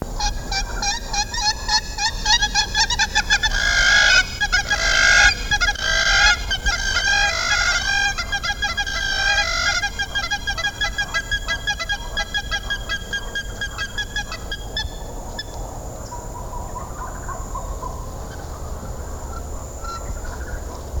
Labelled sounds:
Hamerkop (Scopus umbretta)
- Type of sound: Song?
- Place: Abuko Nature Reserve, Gambia
- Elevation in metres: 10
- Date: 1995-11-19
- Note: Two birds displaying